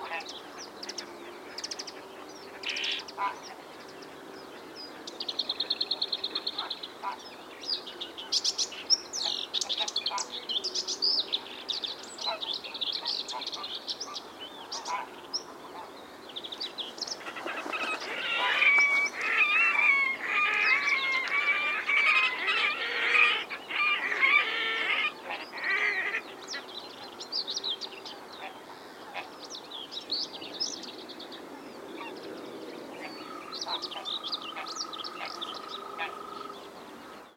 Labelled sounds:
Red-necked Grebe (Podiceps grisegena)
- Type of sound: song